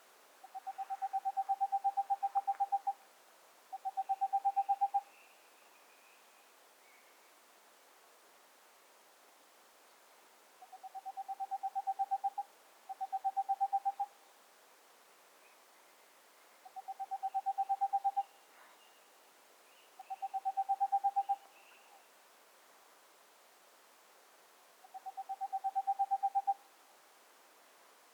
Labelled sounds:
Boreal Owl (Aegolius funereus)
- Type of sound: song
- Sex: male
- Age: adult
- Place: Stolowe Mts. National Park (near Kudowa-Zdrój), Kłodzko County, Lower Silesian Voivodeship, Poland
- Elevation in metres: 750
- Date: 2020-05-01 21:00
- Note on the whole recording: boreal forest, a lot of dead trees, sitting in entrance of the nest hole, such as: xc688880